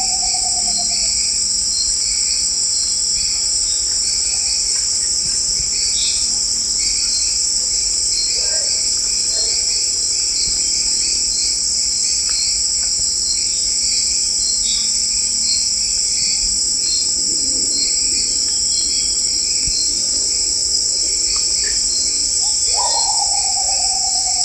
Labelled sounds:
Rufous Potoo (Nyctibius bracteatus)
- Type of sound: song